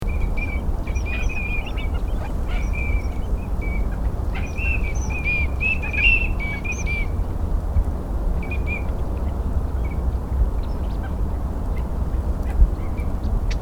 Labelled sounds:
Green-winged Teal (Anas carolinensis)
- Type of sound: song
- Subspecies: carolinensis
- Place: AM Mexico Mx, Distrito Federal, Xochimilco
- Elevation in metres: 2300
- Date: 2011-01-22 11:00